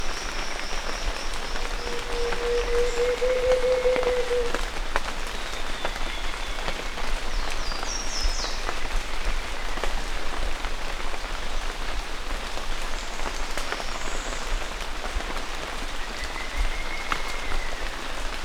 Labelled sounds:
Variegated Antpitta (Grallaria varia)
- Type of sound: song
- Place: Macarani, Bahia, Brazil
- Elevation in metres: 320
- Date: 2016-09-23 08:00